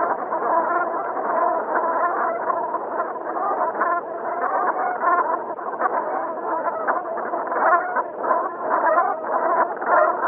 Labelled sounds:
Brant Goose (Branta bernicla)